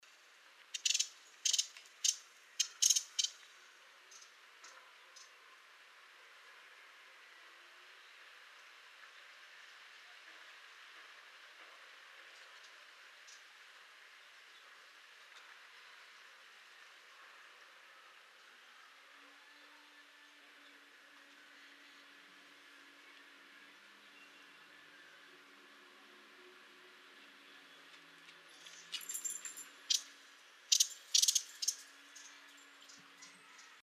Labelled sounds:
Broad-billed Hummingbird (Cynanthus latirostris)
- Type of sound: call
- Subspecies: magicus
- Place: Alamos, Sonora, Mexico
- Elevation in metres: 300
- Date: 2014-12-22 14:47
- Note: rattles and high-pitched (after 0:28) calls of a single male